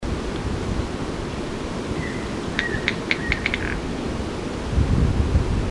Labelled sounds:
Red-crested Cotinga (Ampelion rubrocristatus)
- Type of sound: song
- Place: Pichincha: Loma Yanayacu Polylepis forest, Volcán Pichincha, Ecuador
- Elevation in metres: 3750
- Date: 1992-03-07